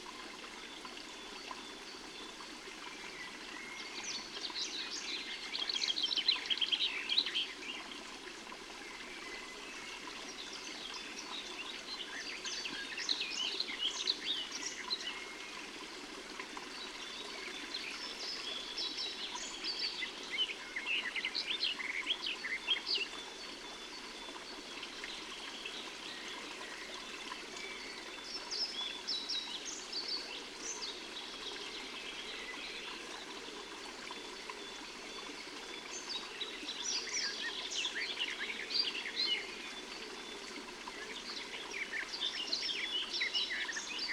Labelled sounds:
Garden Warbler (Sylvia borin)
- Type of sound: song